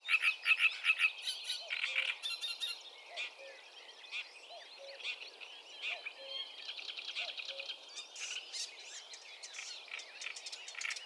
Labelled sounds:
Great Reed Warbler (Acrocephalus arundinaceus)
- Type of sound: song
- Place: Offenbach (near Langen (Hessen)), Darmstadt, Hessen, Germany
- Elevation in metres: 100
- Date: 2021-05-13 07:00
- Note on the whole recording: two birds singing, same birds as in XC647874, recording closer to the left bird